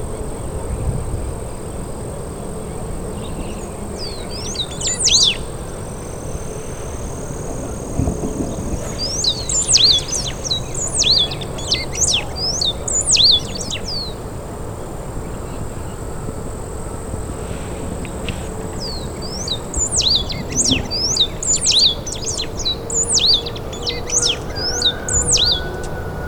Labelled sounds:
Pampa Finch (Embernagra platensis)